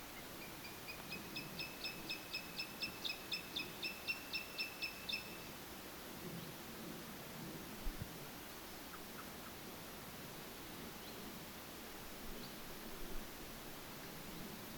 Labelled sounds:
Booted Eagle (Hieraaetus pennatus)